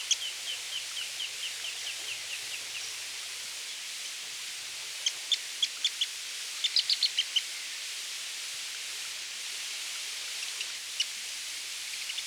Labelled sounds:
River Tyrannulet (Serpophaga hypoleuca)